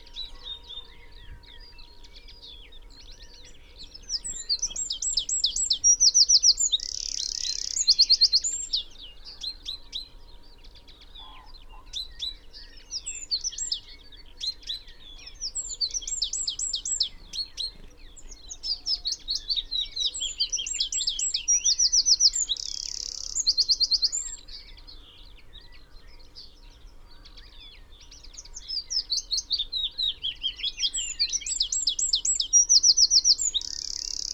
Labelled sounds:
Eurasian Wren (Troglodytes troglodytes)
- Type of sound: song